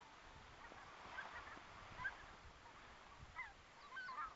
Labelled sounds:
Greater White-fronted Goose (Anser albifrons)
- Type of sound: flight call
- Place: Gornomariyskiy rayon, Mari El Republic, Russian Federation
- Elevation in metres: 80
- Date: 2013-04-27 07:00